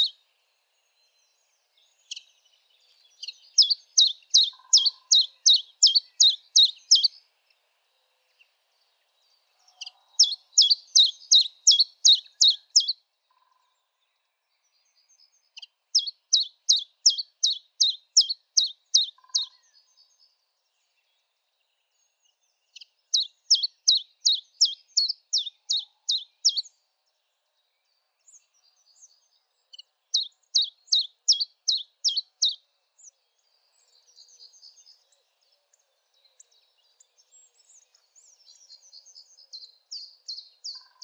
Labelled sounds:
Common Chiffchaff (Phylloscopus collybita)
- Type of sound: song